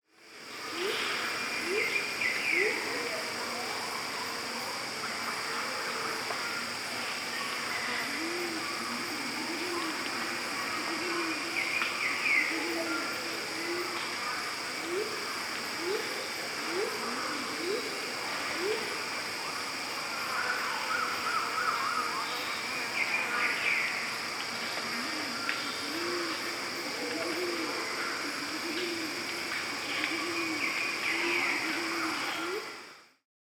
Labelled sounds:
Streak-headed Honeyeater (Pycnopygius stictocephalus)
- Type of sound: song
- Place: near Malagufuk, Klasow Valley, Sorong, Papua Barat, Indonesia
- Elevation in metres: 100
- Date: 2019-08-19 08:00